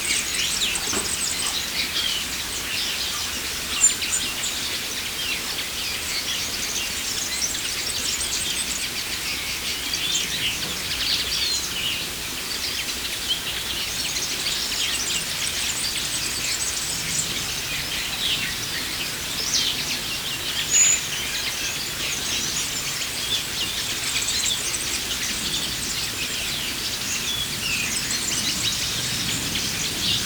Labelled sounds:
Common Linnet (Linaria cannabina)
- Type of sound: song